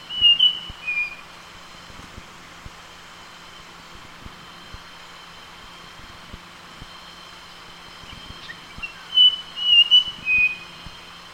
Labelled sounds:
Northern Fantail (Rhipidura rufiventris)